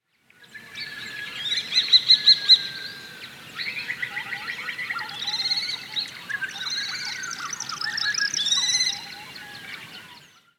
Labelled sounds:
Nankeen Kestrel (Falco cenchroides)
- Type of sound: call
- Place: Gluepot, South Australia, Australia
- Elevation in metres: 60
- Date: 2016-08-31 07:00